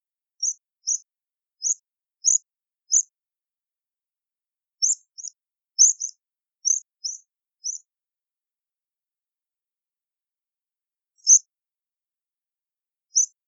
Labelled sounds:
Water Pipit (Anthus spinoletta)
- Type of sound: flight call
- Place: Lake Manyas, Bandırma, Balıkesir, Turkey
- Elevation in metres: 18
- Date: 2019-01-02 14:00